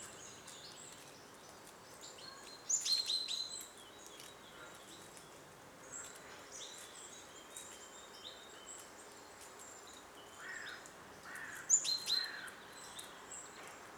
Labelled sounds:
Great Tit (Parus major)
- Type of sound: call